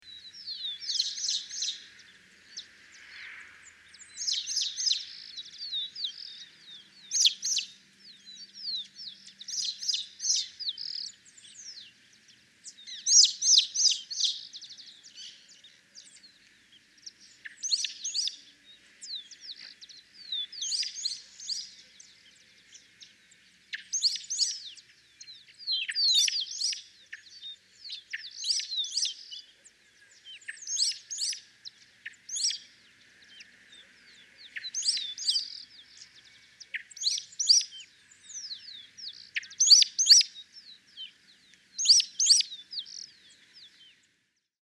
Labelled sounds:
Chiguanco Thrush (Turdus chiguanco)
- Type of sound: call
- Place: El Infiernillo pass north of Tafi del Valle, Tucuman, Argentina
- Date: 2013-10-12 09:00